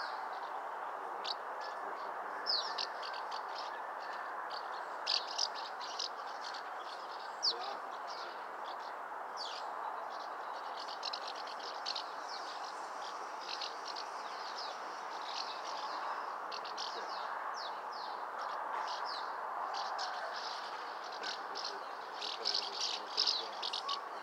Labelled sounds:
Common House Martin (Delichon urbicum)
- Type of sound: flight call